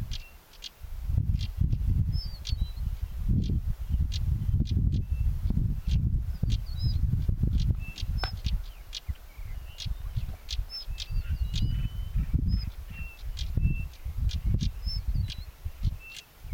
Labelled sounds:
African Stonechat (Saxicola torquatus)
- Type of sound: song